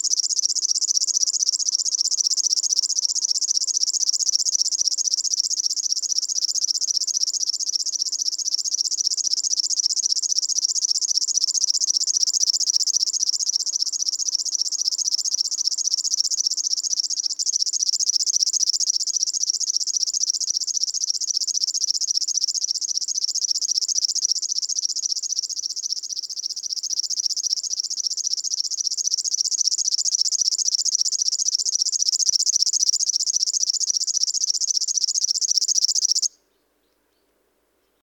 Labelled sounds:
River Warbler (Locustella fluviatilis)
- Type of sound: song